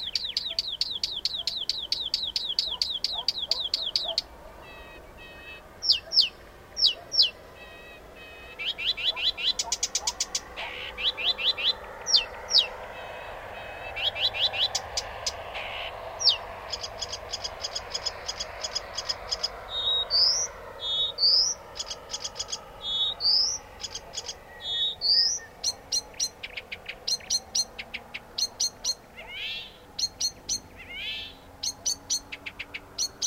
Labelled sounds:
Blyth's Reed Warbler (Acrocephalus dumetorum)
- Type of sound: song